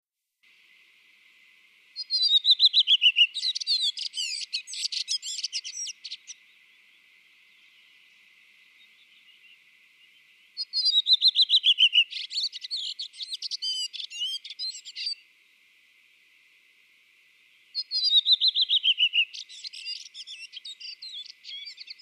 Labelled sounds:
Redwing (Turdus iliacus)
- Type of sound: song
- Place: Abisko, Lappland, Sweden
- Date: 2008-06-21